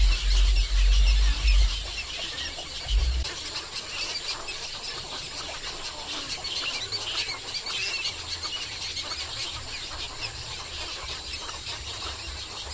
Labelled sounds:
Western Cattle Egret (Bubulcus ibis)
- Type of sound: song